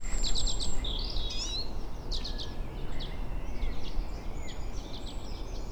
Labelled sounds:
Lesser Redpoll (Acanthis cabaret)
- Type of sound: call, flight call
- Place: Northaw, Herts, United Kingdom
- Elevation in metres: 120
- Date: 2024-03-18 06:48